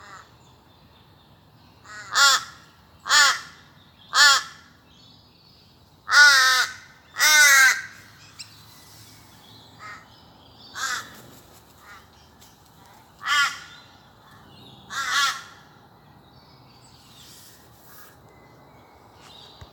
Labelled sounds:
Torresian Crow (Corvus orru)
- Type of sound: call